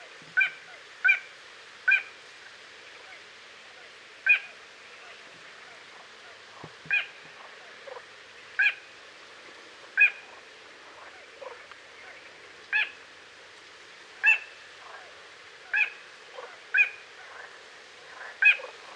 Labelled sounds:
Little Crake (Zapornia parva)
- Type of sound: song